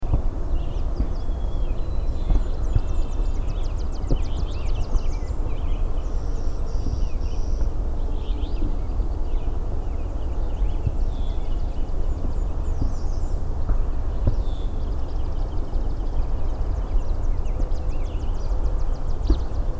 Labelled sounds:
Tennessee Warbler (Leiothlypis peregrina)
- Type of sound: song
- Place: Wood Buffalo (near Fort McMurray), Division No. 16, Alberta, Canada
- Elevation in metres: 260
- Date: 2013-06-20 05:00